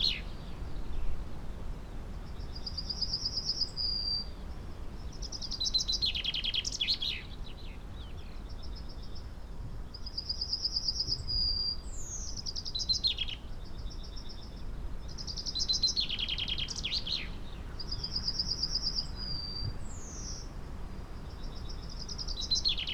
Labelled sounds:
Common Chaffinch (Fringilla coelebs)
- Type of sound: song